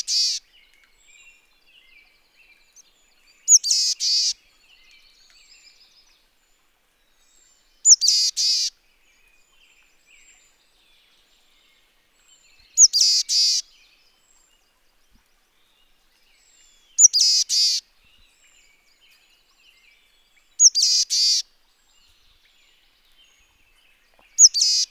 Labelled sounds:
Boreal Chickadee (Poecile hudsonicus)
- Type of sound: call